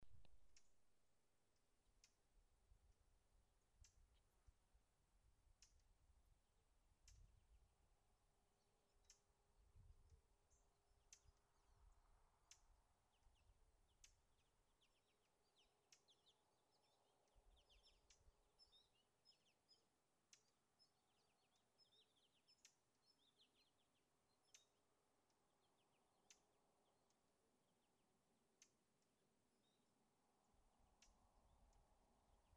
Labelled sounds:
Brown Thrasher (Toxostoma rufum)
- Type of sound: alarm call
- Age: adult
- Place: Carr, Weld County, Colorado, United States
- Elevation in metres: 1600
- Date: 2020-09-12 08:30